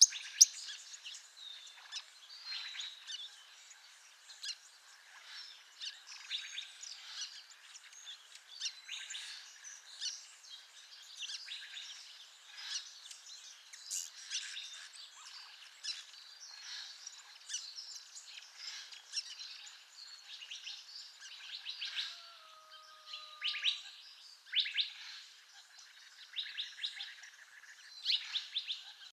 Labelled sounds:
Curve-billed Thrasher (Toxostoma curvirostre)
- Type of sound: call